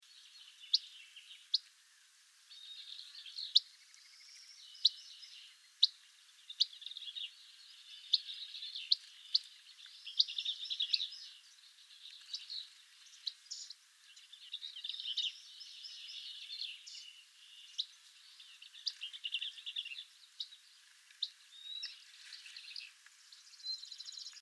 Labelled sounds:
American Grey Flycatcher (Empidonax wrightii)
- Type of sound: call
- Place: Silver Creek, Perilla Mountains, Cochise County, Arizona, United States
- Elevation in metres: 1300
- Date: 2020-04-11 09:45